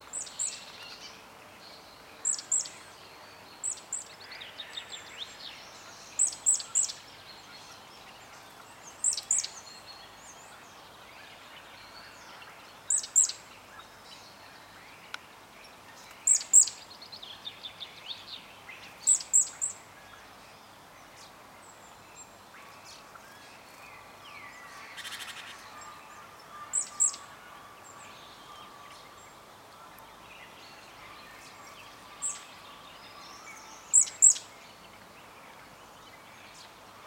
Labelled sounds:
Great Tit (Parus major)
- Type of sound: call
- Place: Karlsruhe (near Eggenstein-Leopoldshafen), Karlsruhe, Baden-Württemberg, Germany
- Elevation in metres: 100
- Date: 2017-02-25 16:00